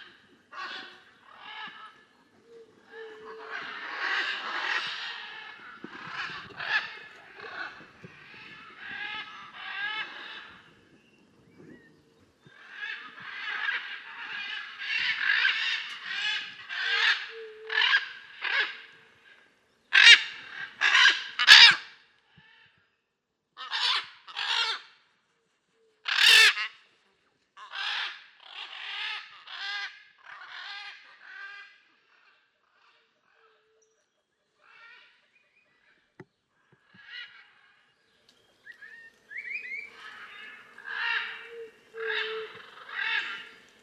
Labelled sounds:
Military Macaw (Ara militaris)
- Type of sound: call